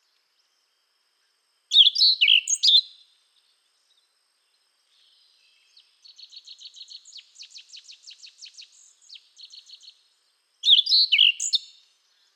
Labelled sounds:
Orange-billed Nightingale-Thrush (Catharus aurantiirostris)
- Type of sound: song